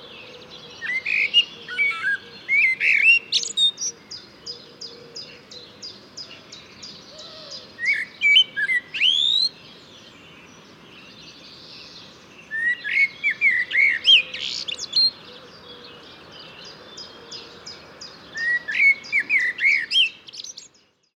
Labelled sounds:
Common Blackbird (Turdus merula)
- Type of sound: song